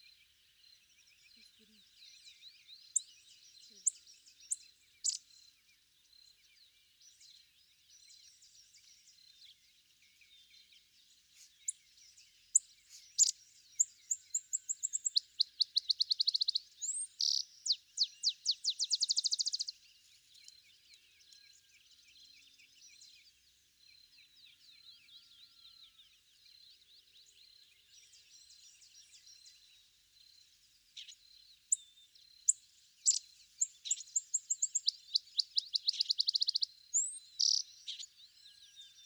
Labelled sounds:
Botteri's Sparrow (Peucaea botterii)
- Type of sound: song